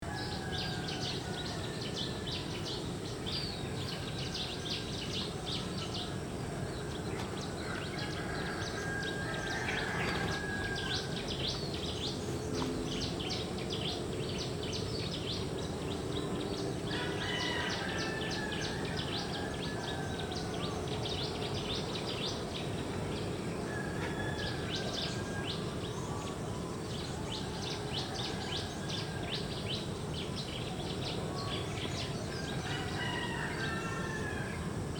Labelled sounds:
Bar-winged Prinia (Prinia familiaris)
- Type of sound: song
- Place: Peliatan Bhuana Alit, Gianyar, Bali, Indonesia
- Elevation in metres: 170
- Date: 2012-09-26 07:30
- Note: in a small rice field near a garden